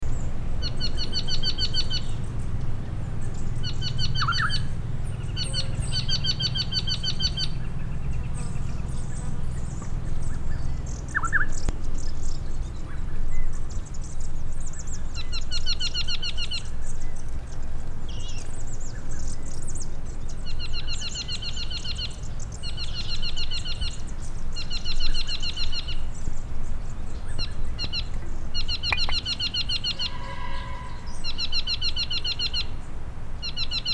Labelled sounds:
Yunnan Nuthatch (Sitta yunnanensis)
- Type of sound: call
- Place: Hills southwest of Lijiang (site 1) Yunnan, China
- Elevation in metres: 2300
- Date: 2012-06-14 10:00
- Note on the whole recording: 2-3 birds calling in response to playback but still feeding